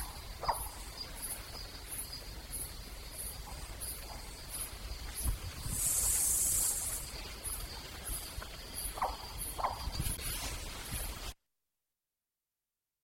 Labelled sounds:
Cinnabar Boobook (Ninox ios)
- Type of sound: song